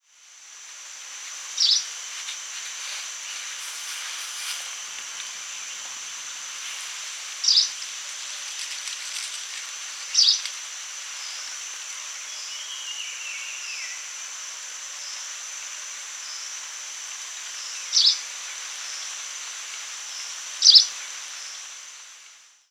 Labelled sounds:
Two-barred Warbler (Phylloscopus plumbeitarsus)
- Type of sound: call
- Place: Phu Chi Dao, Wiang Kaen District, Chiang Rai, Thailand
- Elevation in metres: 1500
- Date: 2023-02-05 15:05